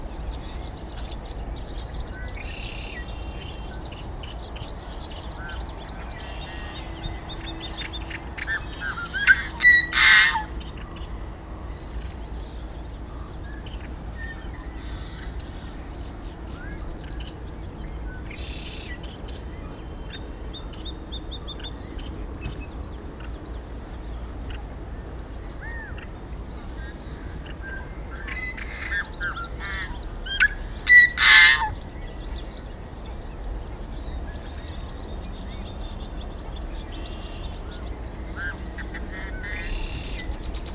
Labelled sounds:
Yellow-headed Blackbird (Xanthocephalus xanthocephalus)
- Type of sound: call, song
- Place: Robert Lake, Kelowna, Central Okanagan, British Columbia, Canada
- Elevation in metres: 440
- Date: 2017-05-30 09:00